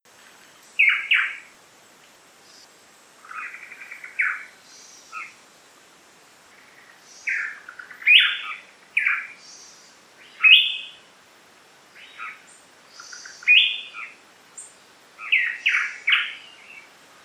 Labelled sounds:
Blue-backed Manakin (Chiroxiphia pareola)
- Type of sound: call, song
- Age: adult
- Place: ESEC de Murici, Murici-AL, Alagoas, Brazil
- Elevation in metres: 600
- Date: 2022-01-11 8:06